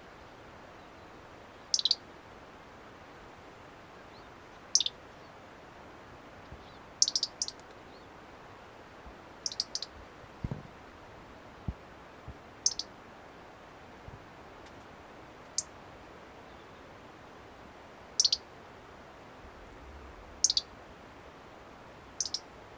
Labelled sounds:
European Robin (Erithacus rubecula)
- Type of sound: call